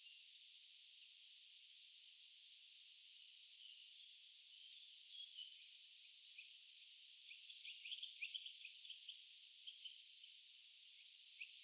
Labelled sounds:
European Robin (Erithacus rubecula)
- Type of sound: call